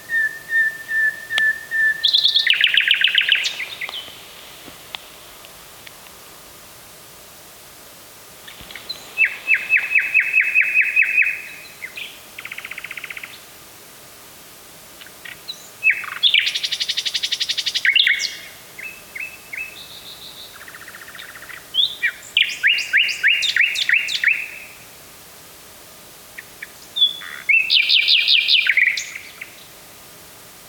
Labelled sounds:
Common Nightingale (Luscinia megarhynchos)
- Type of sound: song